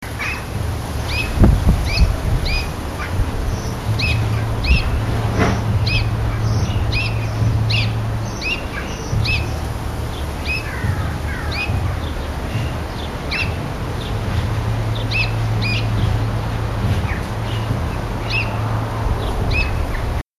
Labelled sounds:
House Sparrow (Passer domesticus)
- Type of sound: call
- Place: Arles, Bouches-du-Rhone, Provence-Alpes-Côte d'Azur, France
- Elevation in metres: 0
- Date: 2013-07-04 20:00
- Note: Unusual cries of a bird type 'female / juvenile', contacted daily since one week